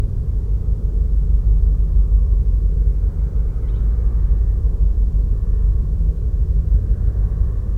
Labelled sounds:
Spotted Crake (Porzana porzana)
- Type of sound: nocturnal flight call
- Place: Devesa de L'Albufera, Valencia, Spain
- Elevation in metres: 0
- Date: 2022-02-16 01:00